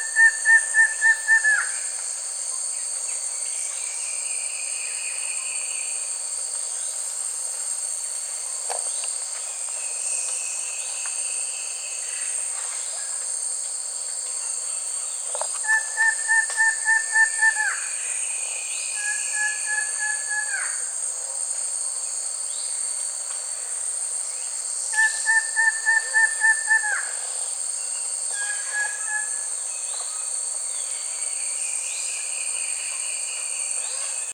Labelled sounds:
Plain-winged Antshrike (Thamnophilus schistaceus)
- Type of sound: song